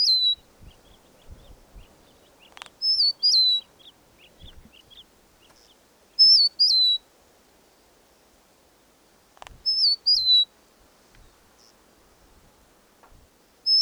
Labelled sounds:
Rufous-naped Lark (Mirafra africana)
- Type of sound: call